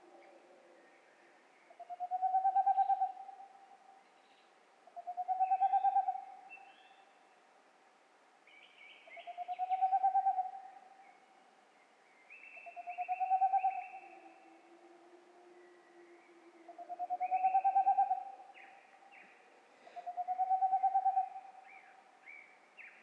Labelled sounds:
Boreal Owl (Aegolius funereus)
- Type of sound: song